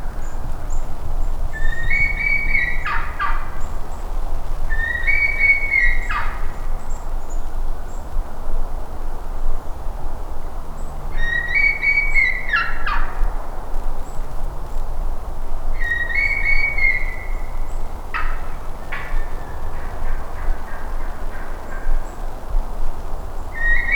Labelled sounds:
Wild Turkey (Meleagris gallopavo)